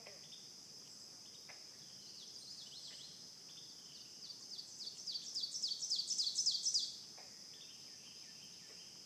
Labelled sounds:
Ovenbird (Seiurus aurocapilla)
- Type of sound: song
- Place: Fants Grove Wildlife Management Area, Anderson County, South Carolina, United States
- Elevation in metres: 260
- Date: 2015-07-09 07:12
- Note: Bird singing in mixed forest area adjacent to a freshwater wetland